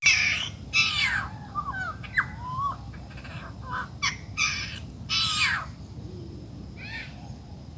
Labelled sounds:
Little Friarbird (Philemon citreogularis)
- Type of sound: song
- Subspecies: sordidus
- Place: Nightcliff, Darwin Municipality, Northern Territory, Australia
- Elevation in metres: 10
- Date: 2021-11-27 06:36